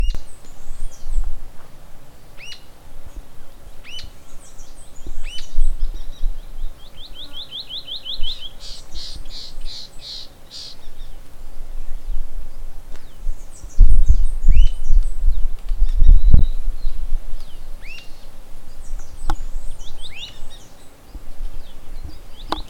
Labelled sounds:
Scrub Greenlet (Hylophilus flavipes)
- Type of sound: song
- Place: Santuario de Flora y Fauna Los Flamencos, La Guajira, Colombia
- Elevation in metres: 0
- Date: 2022-03-11 08:00